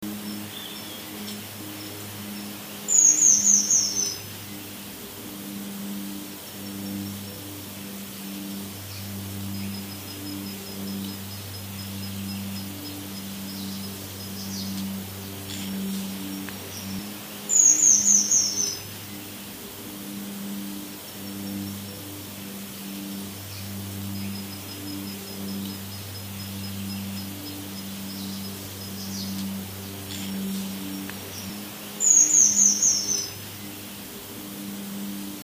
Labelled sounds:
Pin-tailed Manakin (Ilicura militaris)
- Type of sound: call
- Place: Tijuca National Park - RJ, Brazil
- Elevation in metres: 600
- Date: 2006-07-29 09:10